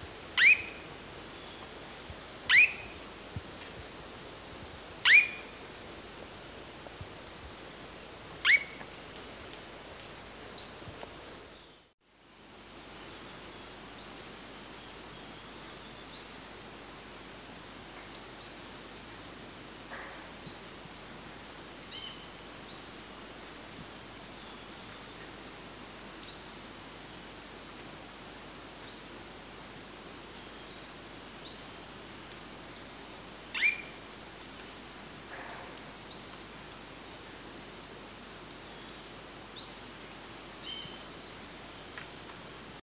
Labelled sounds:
Blue-rumped Manakin (Lepidothrix isidorei)